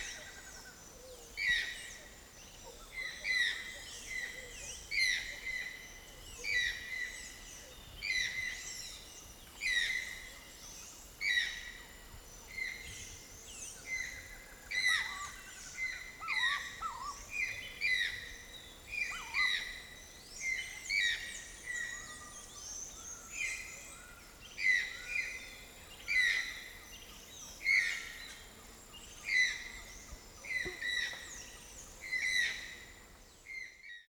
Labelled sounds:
Channel-billed Toucan (Ramphastos vitellinus)
- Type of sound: call